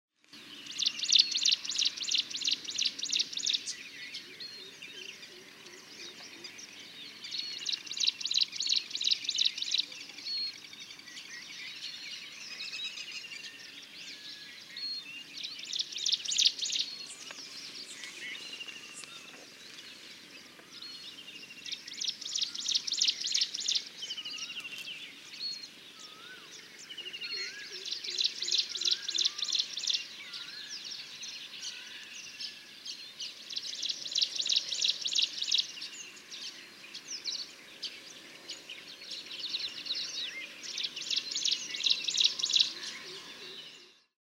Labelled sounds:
Jungle Prinia (Prinia sylvatica)
- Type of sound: song
- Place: Near Bonthagahalli, Mysore County, Karnataka, India
- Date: 2017-04-20 6:30